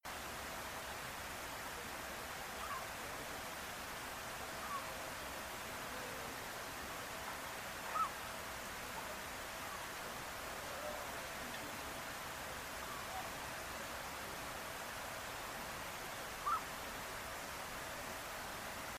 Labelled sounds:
Northern Pintail (Anas acuta)
- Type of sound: nocturnal flight call
- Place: Coutances, Manche, Normandie, France
- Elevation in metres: 40
- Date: 2021-05-06 02:00